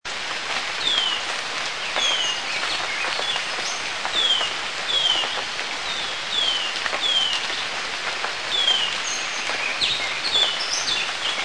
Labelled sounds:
Alagoas Antwren (Myrmotherula snowi)
- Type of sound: call, song
- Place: Estação Ecológica de Murici, Alagoas, Brazil
- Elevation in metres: 750
- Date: 2003-09-06 08:30
- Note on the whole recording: a small group in a mixed flock, near a small stream, inside the forest. First part of the recording consists in calls,while the second part consists of \